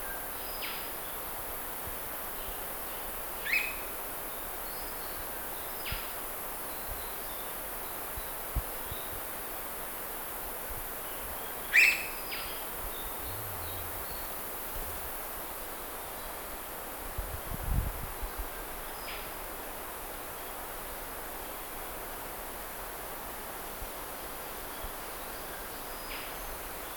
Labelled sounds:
Wetar Figbird (Sphecotheres hypoleucus)